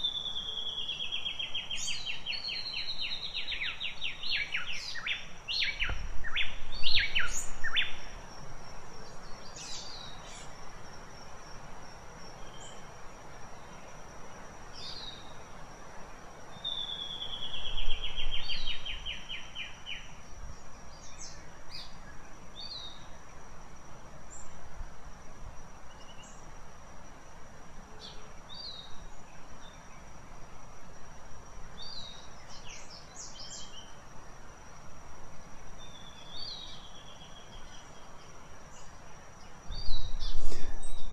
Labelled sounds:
White-bellied Antbird (Myrmeciza longipes)
- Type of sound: song